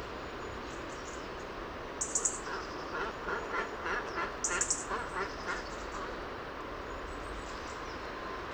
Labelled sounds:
Great Cormorant (Phalacrocorax carbo)
- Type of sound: call
- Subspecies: carbo
- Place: Iarnrod Eireann (near Dublin), Dublin City, County Dublin, Ireland
- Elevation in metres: 10
- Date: 2023-01-18 09:00
- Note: Several birds coming and going to dry wings after fishing. Greeting calls